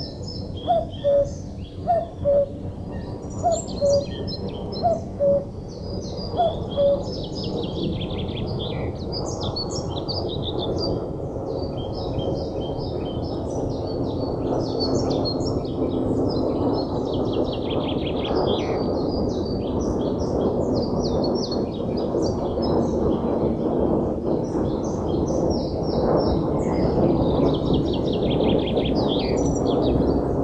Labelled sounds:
Common Cuckoo (Cuculus canorus)
- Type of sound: song